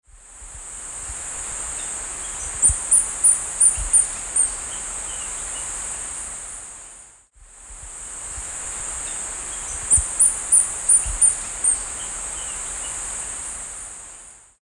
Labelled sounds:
Tooth-billed Hummingbird (Androdon aequatorialis)
- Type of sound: call
- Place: Esmeraldas: Playa de Oro, foothill zone ca. 7 km E of village, Río Santiago, Ecuador
- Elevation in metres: 60
- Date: 1997-08-07